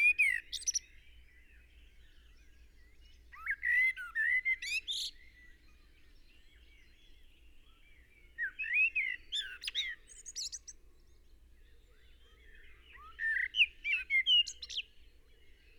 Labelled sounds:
Common Blackbird (Turdus merula)
- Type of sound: song